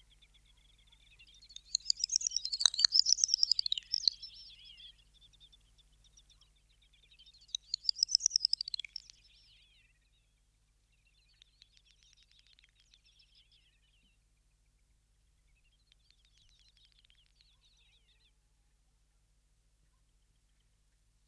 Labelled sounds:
Great Snipe (Gallinago media)